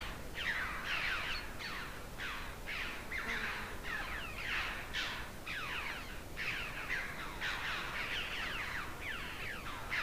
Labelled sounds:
Red-billed Chough (Pyrrhocorax pyrrhocorax)
- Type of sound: flight call
- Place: Sierra de Segura, Jaén, Andalucía, Spain
- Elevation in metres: 1400
- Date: 2019-08-02 19:35
- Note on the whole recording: Cortados calizos en la Sierra de Segura